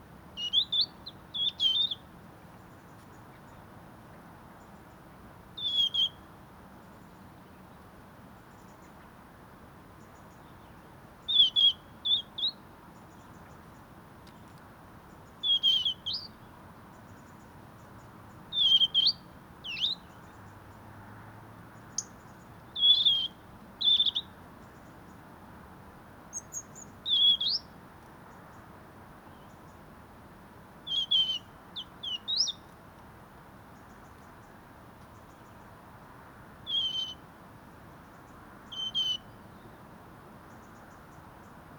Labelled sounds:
European Robin (Erithacus rubecula)